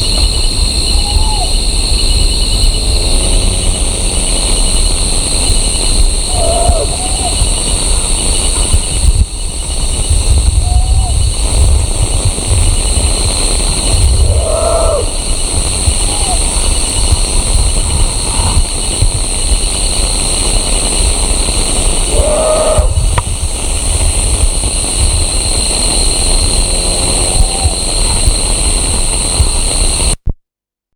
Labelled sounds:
Black-banded Owl (Strix huhula)